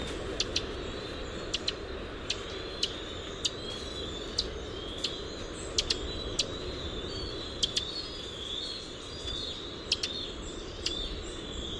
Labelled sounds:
Seychelles Fody (Foudia sechellarum)
- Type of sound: call
- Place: Grand Anse Praslin, Seychelles
- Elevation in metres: 30
- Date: 2017-10-24 09:30